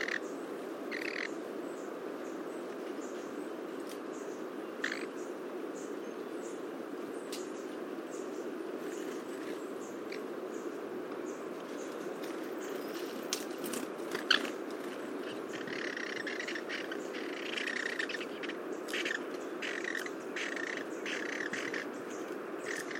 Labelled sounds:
Rufous-crowned Tody-Flycatcher (Poecilotriccus ruficeps)
- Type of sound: begging call